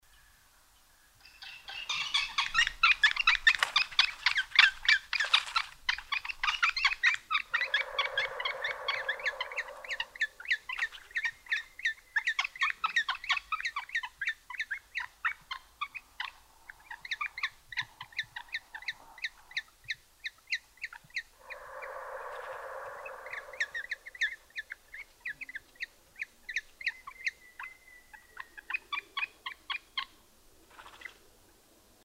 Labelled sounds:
Grey-headed Woodpecker (Picus canus)
- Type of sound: duet
- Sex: female, male
- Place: Gmina Goniądz (near Goniądz), moniecki, podlaskie, Poland
- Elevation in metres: 120
- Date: 2022-03-11 06:00